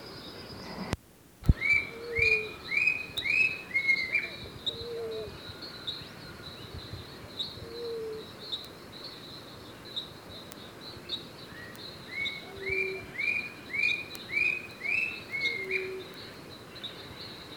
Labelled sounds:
Ochraceous Attila (Attila torridus)